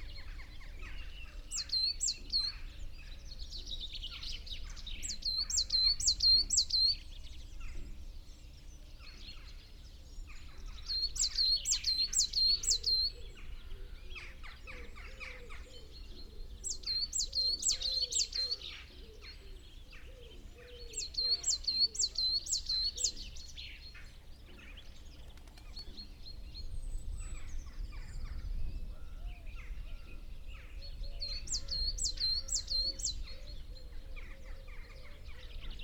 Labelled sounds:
Coal Tit (Periparus ater)
- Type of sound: call